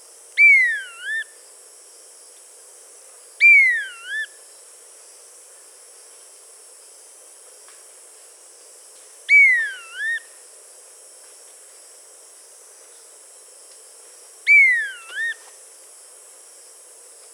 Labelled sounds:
Dusky-tailed Flatbill (Ramphotrigon fuscicauda)